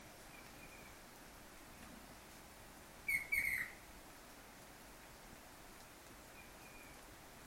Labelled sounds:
Equatorial Antpitta (Grallaria saturata)
- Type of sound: song, short song
- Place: Ecuador Reserva Yanacocha, Volcan Pichincha, Pichincha, Ecuador
- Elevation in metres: 3530
- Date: 2011-03-19 07:46